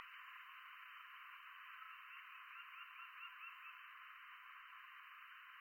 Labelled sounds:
Lineated Woodpecker (Dryocopus lineatus)
- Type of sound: call
- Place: Barro Colorado Nature Monument, Colón, Panama
- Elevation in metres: 60
- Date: 2015-03-06 08:00
- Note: Recorded in 60 year-old secondary forest, filtered to reduce wind and insect noise